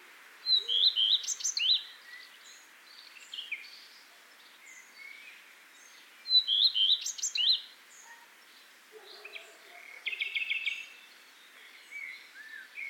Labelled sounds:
Common Redstart (Phoenicurus phoenicurus)
- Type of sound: song